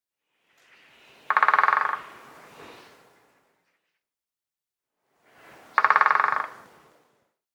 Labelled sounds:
Great Spotted Woodpecker (Dendrocopos major)
- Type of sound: drumming
- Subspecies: cabanisi
- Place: Beijing Botanical Garden, Beijing, Beijing Shi, China
- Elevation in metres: 110
- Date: 2020-02-20 13:00
- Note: merged from two drum rolls of one bird